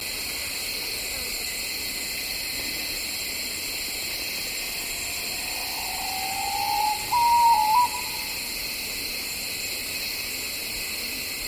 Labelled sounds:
Papuan Pitta (Erythropitta macklotii)
- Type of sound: song
- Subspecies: macklotii
- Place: Tangguh, West Papua, Indonesia
- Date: 2002-04-02 17:15